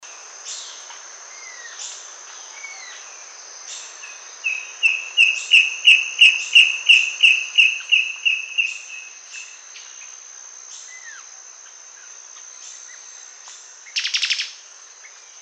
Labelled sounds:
Bamboo Antshrike (Cymbilaimus sanctaemariae)
- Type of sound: drumming, song
- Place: Villa Carmen Research Station, Peru
- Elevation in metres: 500
- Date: 2018-05-26 09:30